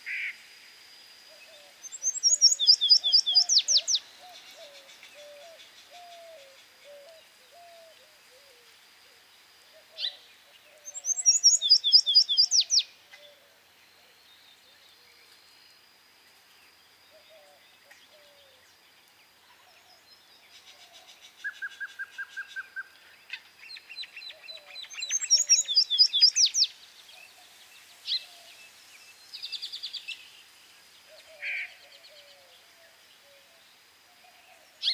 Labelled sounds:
Morelet's Seedeater (Sporophila morelleti)
- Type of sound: song